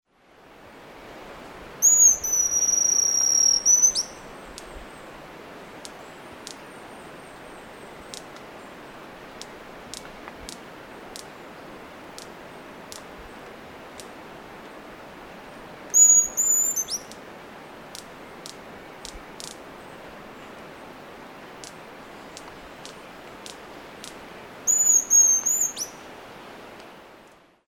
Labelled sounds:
Bronze-olive Pygmy Tyrant (Pseudotriccus pelzelni)
- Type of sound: call
- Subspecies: pelzelni
- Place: Napo: upper Cordillera de los Huacamayos, Ecuador
- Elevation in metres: 2000